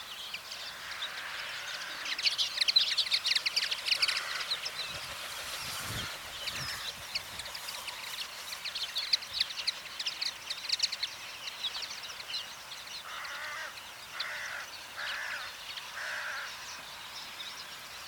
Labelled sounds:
Common Linnet (Linaria cannabina)
- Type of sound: call